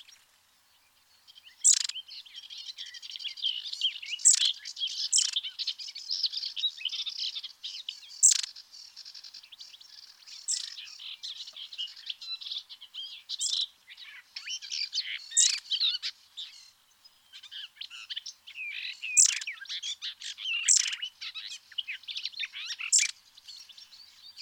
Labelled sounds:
Long-tailed Tit (Aegithalos caudatus)
- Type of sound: song